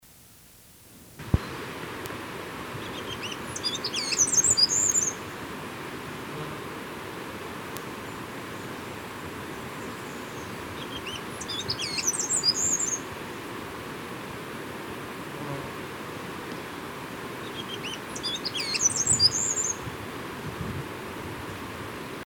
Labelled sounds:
Mountain Wren (Troglodytes solstitialis)
- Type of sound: song
- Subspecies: solstitialis
- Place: Napo: pass of Cord. de los Guacamayos, Ecuador
- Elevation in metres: 2300
- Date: 1990-12-11